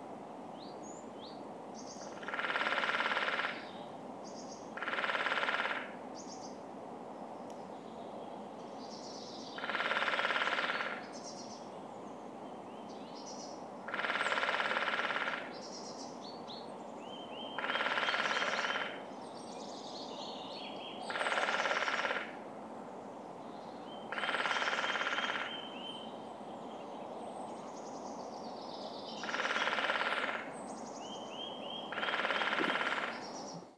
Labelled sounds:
Lesser Spotted Woodpecker (Dryobates minor)
- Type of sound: drumming